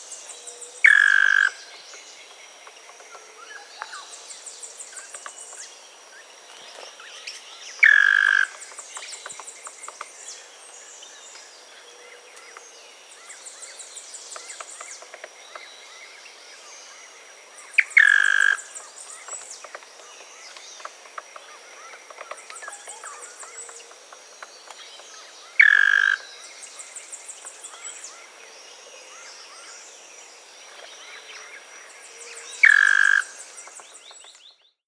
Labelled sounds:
Slaty-headed Tody-Flycatcher (Poecilotriccus sylvia)
- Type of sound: call, song
- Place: Mana Dulce, Cundinamarca, Colombia
- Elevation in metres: 380
- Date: 2020-06-25 08:30